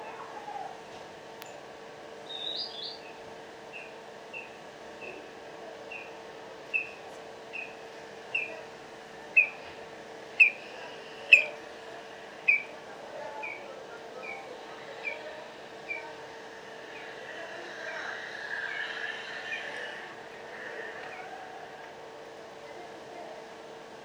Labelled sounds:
Eurasian Dotterel (Charadrius morinellus)
- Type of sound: flight call, nocturnal flight call
- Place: Aljarafe (near Sanlúcar la Mayor), Sevilla, Andalucía, Spain
- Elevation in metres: 140
- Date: 2023-09-13 21:10